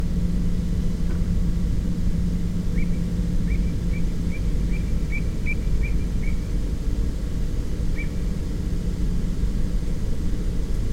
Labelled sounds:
Pied Avocet (Recurvirostra avosetta)
- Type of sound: nocturnal flight call
- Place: Moeskroen, Henegouwen, Waals Gewest, Belgium
- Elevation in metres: 40
- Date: 2020-05-06 00:35